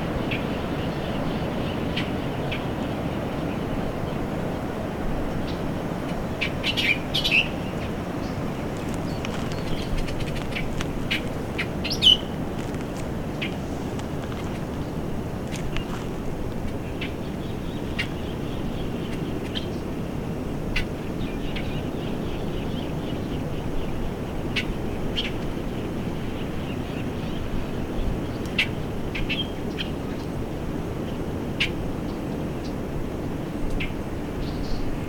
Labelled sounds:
Nauru Reed Warbler (Acrocephalus rehsei)
- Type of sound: song